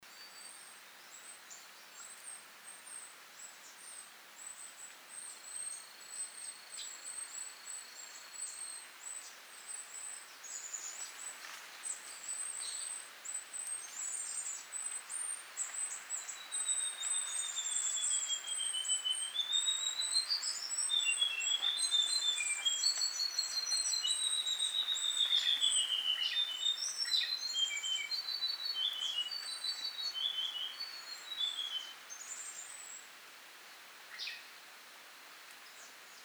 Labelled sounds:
Bagobo Babbler (Leonardina woodi)
- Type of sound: song
- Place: New Bataan, Compostela Valley, Davao Region, Philippines
- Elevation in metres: 1300
- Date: 2020-02-12 07:44